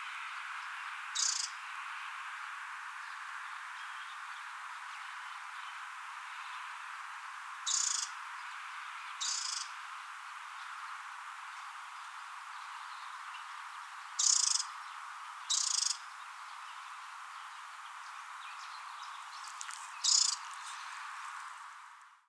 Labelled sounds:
Dusky Sunbird (Cinnyris fuscus)
- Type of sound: call